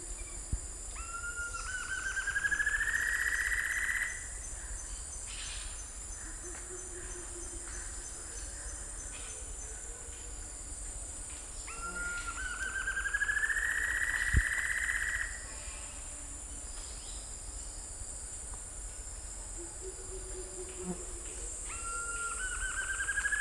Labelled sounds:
Common Paradise Kingfisher (Tanysiptera galatea)
- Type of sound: song
- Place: Kokas, Kabupaten Fakfak, Papua Barat, Indonesia
- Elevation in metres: 40
- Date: 2012-08-25 12:40